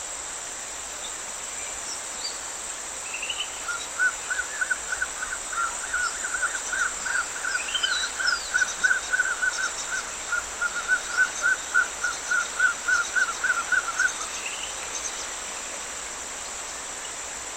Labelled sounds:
Bushy-crested Hornbill (Anorrhinus galeritus)
- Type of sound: call
- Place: Borneo Rainforest Lodge, Danum Valley, Sabah, Borneo, Malaysia
- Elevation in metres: 170
- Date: 2015-01-14 11:30
- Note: Distant birds obscured by insect noise